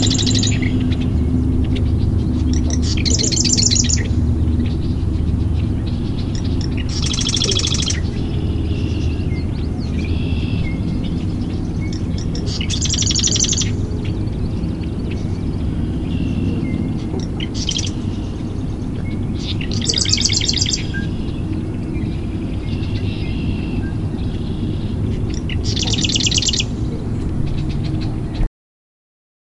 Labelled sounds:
Marsh Wren (Cistothorus palustris)
- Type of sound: song